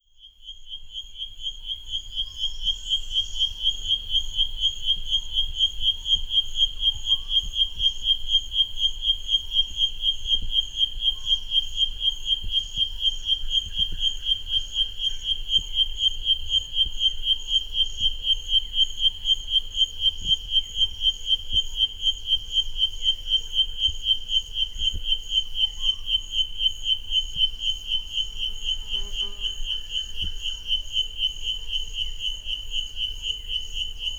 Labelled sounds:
Olive-green Camaroptera (Camaroptera chloronota)
- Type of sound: song
- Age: adult
- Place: Bobiri Butterfly Reserve, Ghana
- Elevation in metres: 240
- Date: 2023-11-18 10:00
- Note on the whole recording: The quite remarkable song of this otherwise unremarkable species, although start was missed